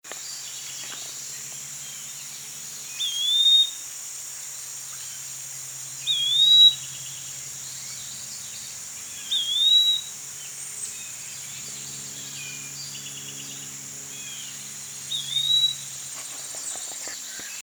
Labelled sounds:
Eastern Wood Pewee (Contopus virens)
- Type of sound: song
- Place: Tama (near Burlington), Des Moines, Iowa, United States
- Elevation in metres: 220
- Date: 2017-07-27 11:00
- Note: About 25ft away in deciduous forest